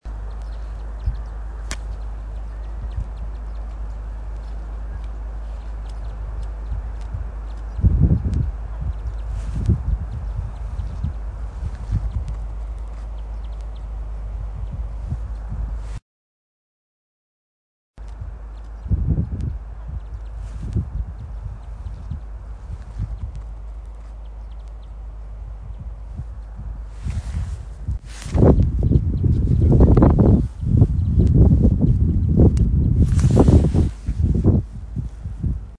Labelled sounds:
Red Crossbill (Loxia curvirostra)
- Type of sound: flight call
- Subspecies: curvirostra
- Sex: female, male
- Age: adult
- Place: Fife, Scotland, United Kingdom
- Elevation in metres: 10
- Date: 2022-03-12 12:28
- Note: British Type E, N6